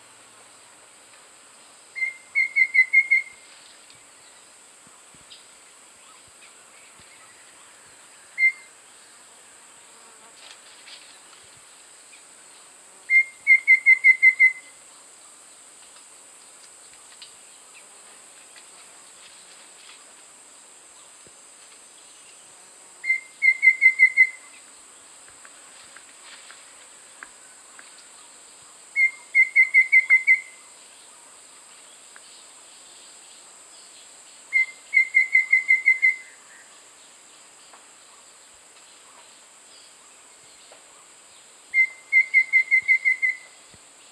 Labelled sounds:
Golden Babbler (Cyanoderma chrysaeum)
- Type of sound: song
- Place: KM90 Blind Area, Mae Wong NP, Thailand
- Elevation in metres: 1300
- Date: 2014-03-07 16:00
- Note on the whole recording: One bird in tall bamboo along the road below Khun Nam Yen